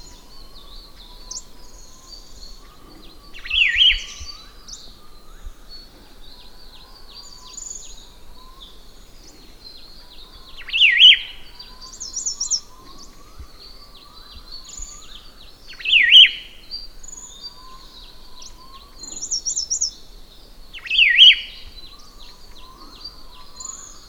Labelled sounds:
Variegated Laughingthrush (Trochalopteron variegatum)
- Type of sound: song